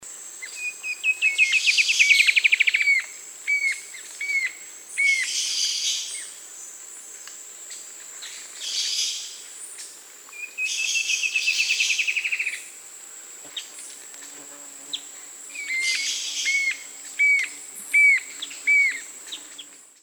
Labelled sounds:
Sclater's Antwren (Myrmotherula sclateri)
- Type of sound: song
- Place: Pousada Thaimaçu. Rio São Benedito, Brazil
- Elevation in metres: 180
- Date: 2003-04-08 09:23